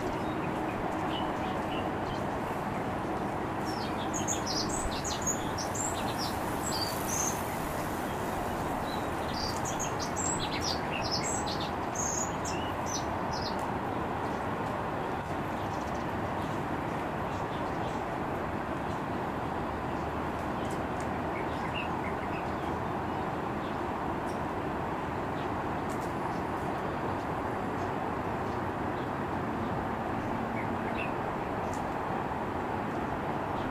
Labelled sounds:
Black-faced Bunting (Emberiza spodocephala)
- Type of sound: song